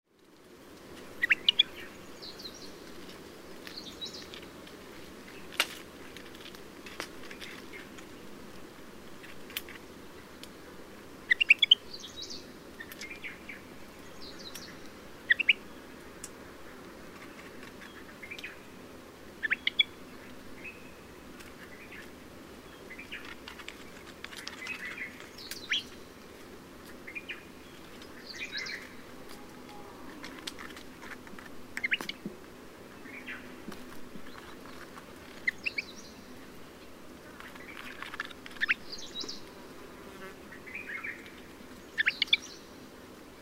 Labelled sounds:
Arabian Golden-winged Grosbeak (Rhynchostruthus percivali)
- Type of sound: call
- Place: Ayn Hamran, Dhofar, Oman
- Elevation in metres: 90
- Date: 2014-01-07 09:51